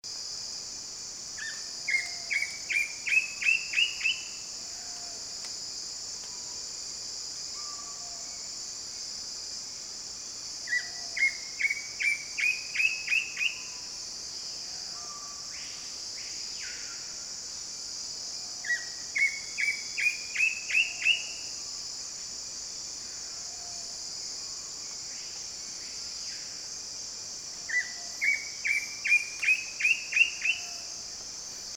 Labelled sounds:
Black Antbird (Cercomacroides serva)
- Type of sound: song
- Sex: male
- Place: Carauari, State of Amazonas, Brazil
- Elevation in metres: 90
- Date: 2015-07-15 07:30